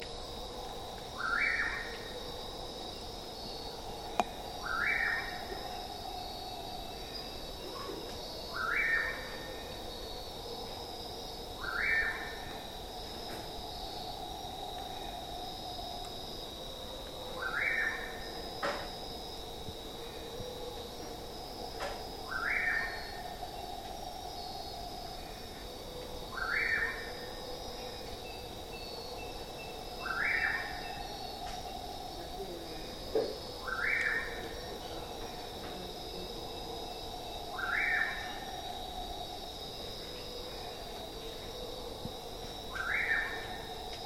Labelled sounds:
Pauraque (Nyctidromus albicollis)
- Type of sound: call
- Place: Mato Grosso; Rio Cristalino, near Cristalino Jungle Lodge; canopy tower, Brazil
- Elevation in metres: 240
- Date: 2015-08-29 04:38
- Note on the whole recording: Recorded at Cristalino Jungle Lodge. The marker is actually across the river from the lodge, but the marker on the lodge has the wrong name so I'm not using it. Howler monkeys are also audible in the background. Equipment: Olympus LS-10S recorder equipped with a Sennheiser MKE-400 microphone. Modifications to the file: none